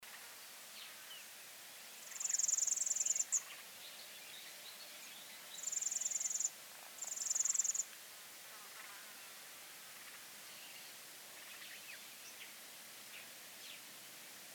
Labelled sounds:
Fire-fronted Bishop (Euplectes diadematus)
- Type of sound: song
- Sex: male
- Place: Sagala Lodge, Tsavo West, Kenya
- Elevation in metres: 600
- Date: 2018-12-07 16:11